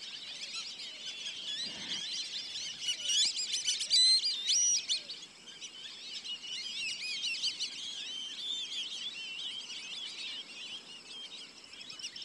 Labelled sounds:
Black-bellied Whistling Duck (Dendrocygna autumnalis)